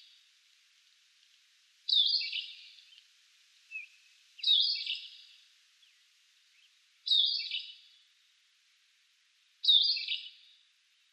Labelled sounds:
Sulphur-bellied Flycatcher (Myiodynastes luteiventris)
- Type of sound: dawn song